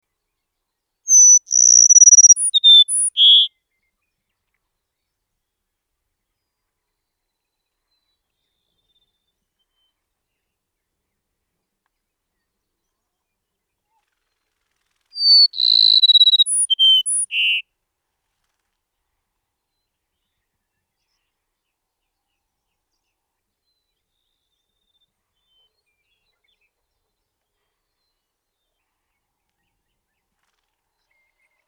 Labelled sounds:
Cassin's Sparrow (Peucaea cassinii)
- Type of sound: song
- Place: Las Animas CR 223 south of US-160, Las Animas Co., Colorado, United States
- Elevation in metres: 1600
- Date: 2014-05-23 06:30
- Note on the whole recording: natural vocalization; primary song from the same bird as in XC179482. All songs given during flight display except for the second one, which was given while perched on a barbed wire fence